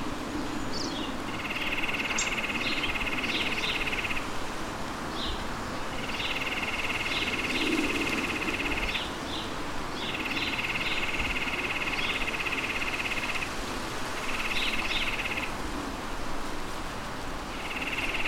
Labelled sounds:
Red-breasted Nuthatch (Sitta canadensis)
- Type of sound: near nest site Recorded on a Marantz PMD661 recorder using a Sennheiser ME66 microphone. playback-used:no